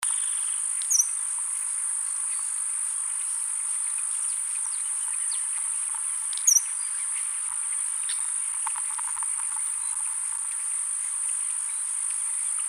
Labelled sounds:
White-headed Marsh Tyrant (Arundinicola leucocephala)
- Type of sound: song
- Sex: male
- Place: Piracicaba, São Paulo, Brazil
- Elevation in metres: 460
- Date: 2013-02-22 10:00